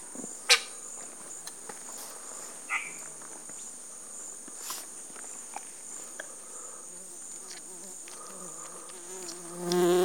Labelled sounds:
Azure-naped Jay (Cyanocorax heilprini)
- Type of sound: call
- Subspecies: hafferi
- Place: Linha C-30, Canutama, AM, Brazil
- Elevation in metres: 90
- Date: 2018-07-27 16:00